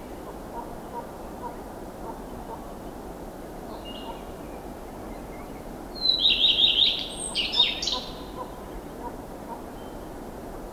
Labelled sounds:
Common Redstart (Phoenicurus phoenicurus)
- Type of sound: song